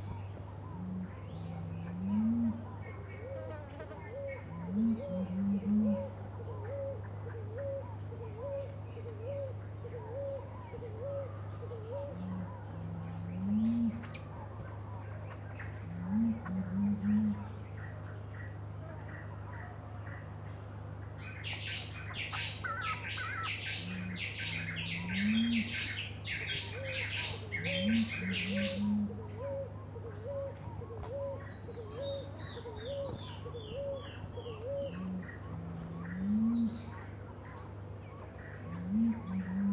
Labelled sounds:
Crestless Curassow (Mitu tomentosum)
- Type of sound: song